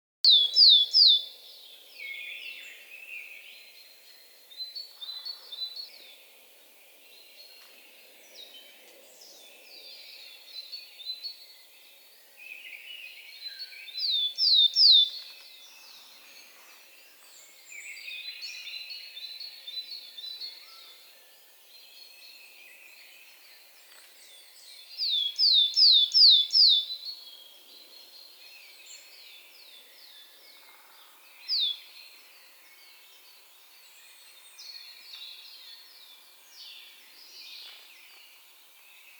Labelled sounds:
Willow Tit (Poecile montanus)
- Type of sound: call, song
- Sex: male
- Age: adult
- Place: HhWald between Hagenheim and Thaining, Landsberg/Lech, Oberbayern, Bayern, Germany
- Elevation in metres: 700
- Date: 2022-04-16 06:15
- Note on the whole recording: farer away a second P.m. answers